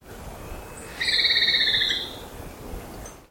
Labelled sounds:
Merida Tapaculo (Scytalopus meridanus)
- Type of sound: call
- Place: La Mucuy, Sierra Nevada NP, Merida, Venezuela
- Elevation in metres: 1700
- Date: 2012-03-01 00:00
- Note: rattle